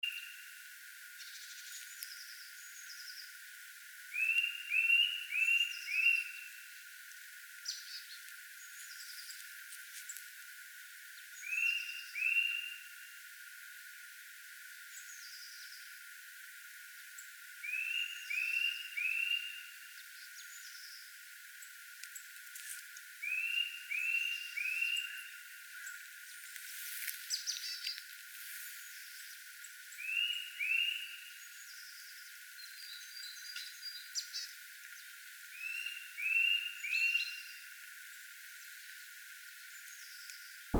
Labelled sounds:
Eurasian Nuthatch (Sitta europaea)
- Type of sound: call
- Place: Cheboksary, gorod Cheboksary, Республика Чувашская - Чувашия, Russian Federation
- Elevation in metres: 190
- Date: 2014-03-22 11:00